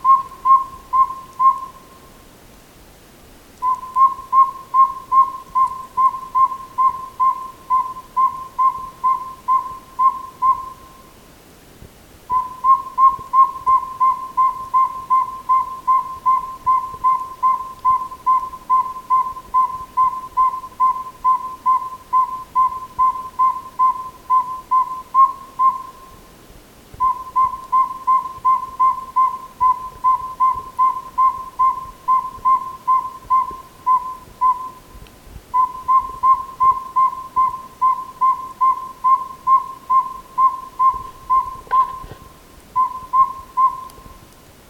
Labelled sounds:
Northern Saw-whet Owl (Aegolius acadicus)
- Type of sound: song
- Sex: male
- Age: adult
- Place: Cedar Spring, San Gabriel Mountains, Los Angeles County, California, United States
- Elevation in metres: 2100
- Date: 2020-05-07 20:46
- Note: Spontaneous toots recorded at a range of roughly 30 meters while the bird was in a candidate nest cavity. Habitat: open forest with white fir, Jeffrey pine, sugar pine, and incense cedar. Equipment: Olympus LS-10S with no external microphone. Edits: trimmed slightly at both ends and normalized to -3 dB